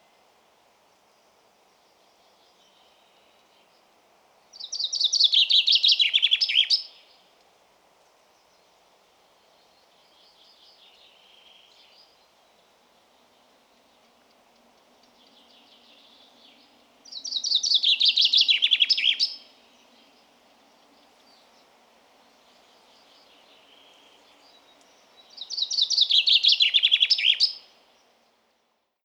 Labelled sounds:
Common Chaffinch (Fringilla coelebs)
- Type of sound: song